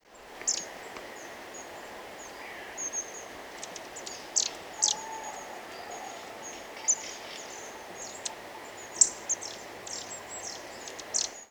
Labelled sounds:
Long-tailed Tit (Aegithalos caudatus)
- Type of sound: call
- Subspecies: tephronotus
- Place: Darıpınarı, Çamlıyayla, Mersin, Turkey
- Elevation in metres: 440
- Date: 2020-12-24 10:05